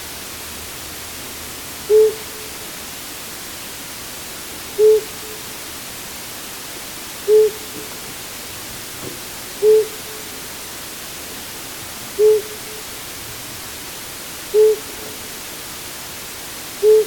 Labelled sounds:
Flammulated Owl (Psiloscops flammeolus)
- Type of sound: song
- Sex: male
- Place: Cortelyou Spring, San Gabriel Mountains, Los Angeles County, California, United States
- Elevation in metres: 2100
- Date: 2018-05-08 21:34
- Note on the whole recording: Male advertising hoots recorded on a north-facing slope with white fir, Jeffrey pine, sugar pine, incense cedar, and montane chaparral. Recorded at a range of 20 - 30 meters. Equipment: Sony PCM-M10, Sennheiser ME62, and a 0.56 m Telinga parabolic dish mounted on a tripod. Edits: trimmed and normalized to -3 dB. There are minor sounds from some people in a car about 150 m down the road. The background sounds from the western screech owl are soft and difficult to hear. There was also a second flammulated owl hooting nearby but it doesn't seem to be audible on the recording